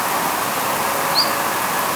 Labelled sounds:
Common Chiffchaff (Phylloscopus collybita)
- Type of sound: "traingular" call, call
- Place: Buc, Yvelines, Île-de-France, France
- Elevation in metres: 150
- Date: 2019-09-04 07:00